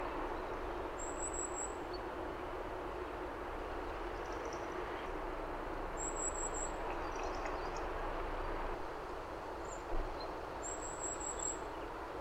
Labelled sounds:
Goldcrest (Regulus regulus)
- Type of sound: call
- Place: Arrondissement d'Orléans (near Chécy), Loiret, Centre-Val de Loire, France
- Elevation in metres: 110
- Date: 2023-11-20 07:30